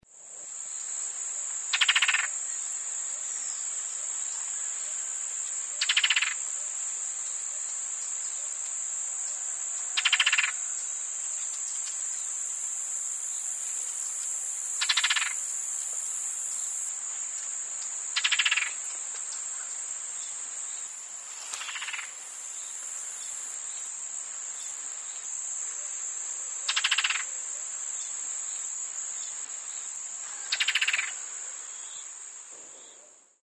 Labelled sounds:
Slaty Spinetail (Synallaxis brachyura)
- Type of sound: song
- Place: Nicaragua Los Guatuzos, Nicaragua
- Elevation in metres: 0